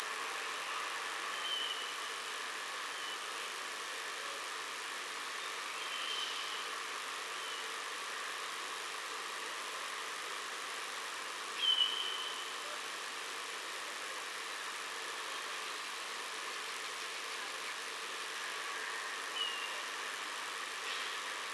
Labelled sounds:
European Golden Plover (Pluvialis apricaria)
- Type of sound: nocturnal flight call
- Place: Plaça Vila VNG - Catalunya, Spain
- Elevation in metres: 20
- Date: 2021-12-09 22:40